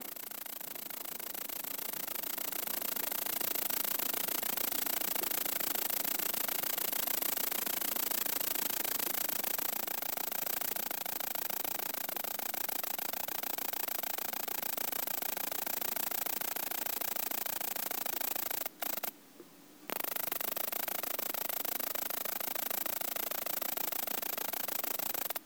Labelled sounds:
Anelytra tristellata
- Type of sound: calling song
- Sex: male
- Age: adult
- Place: Chiang Mai, between Hot – Mae Cham, 5 km north of Ban Om Khut, Forest Resort, Thailand
- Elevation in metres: 900
- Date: 2002-06-03 21:00
- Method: studio recording
- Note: Filename: 0911.wav; light: dark; tape: TDK SA-X90; tape no.: SO1/02:000-095